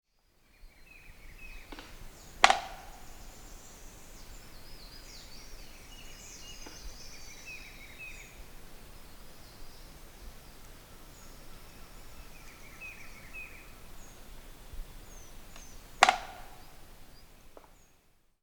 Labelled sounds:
Robust Woodpecker (Campephilus robustus)
- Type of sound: drumming
- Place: Campo Belo do Sul - Santa Catarina State, Brazil
- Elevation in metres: 1017
- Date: 2012-09-05 07:33